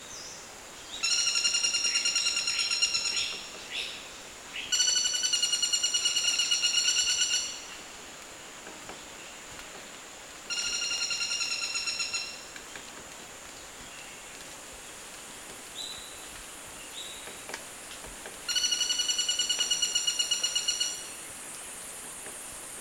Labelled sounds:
Greater Flameback (Chrysocolaptes guttacristatus)
- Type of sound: call
- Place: Kaeng Krachan National Park, Ban Krang, KM 15-18, Phetchaburi, Thailand
- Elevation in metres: 320
- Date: 2014-03-14 09:45
- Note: 3 birds together, in more open forest at western side of streambed area